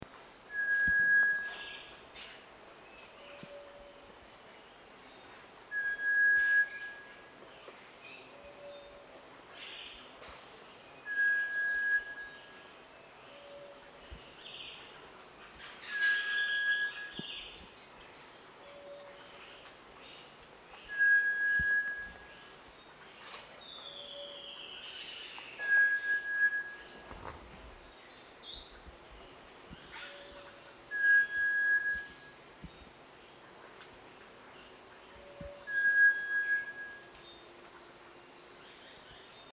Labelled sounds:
Cinereous Tinamou (Crypturellus cinereus)
- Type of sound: call
- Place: Amajari, State of Roraima, Brazil
- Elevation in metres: 130
- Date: 2019-01-29 07:30